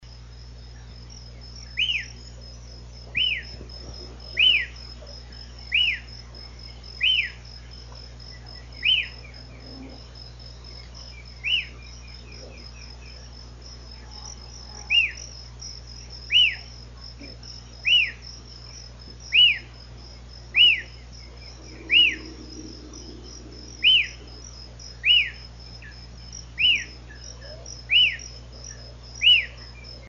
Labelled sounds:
Chilean Elaenia (Elaenia chilensis)
- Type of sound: song
- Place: Araripe National Forest, Crato, Ceará State, Brazil
- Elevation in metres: 750
- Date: 2005-04-14